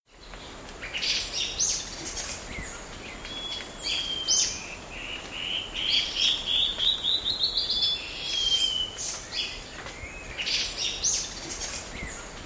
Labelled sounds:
Dusky-throated Antshrike (Thamnomanes ardesiacus)
- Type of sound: song
- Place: Rio Grande forest reserve, Bolívar, Venezuela
- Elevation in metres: 160
- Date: 2015-02-06 00:00